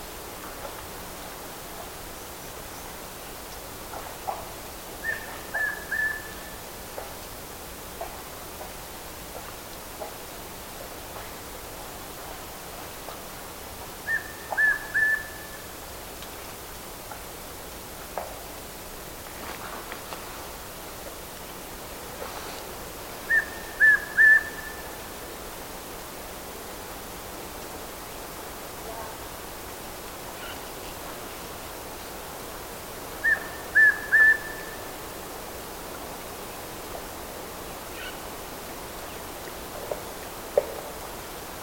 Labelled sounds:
Tawny Antpitta (Grallaria quitensis)